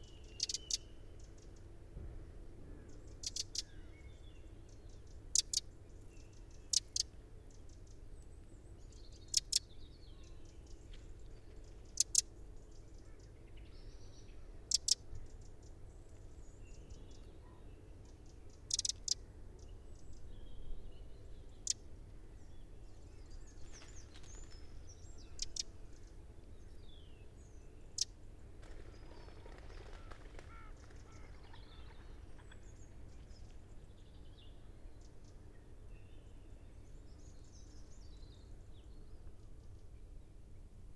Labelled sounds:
Eurasian Wren (Troglodytes troglodytes)
- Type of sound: call